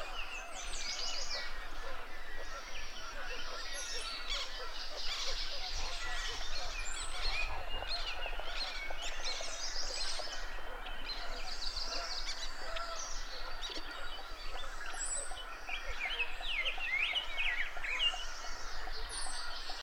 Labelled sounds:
Rose-breasted Grosbeak (Pheucticus ludovicianus)
- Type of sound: song